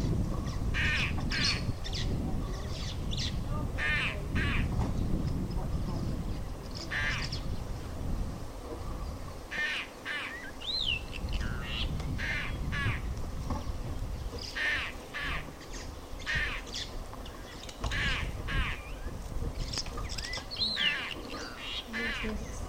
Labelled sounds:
Broad-billed Roller (Eurystomus glaucurus)
- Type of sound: call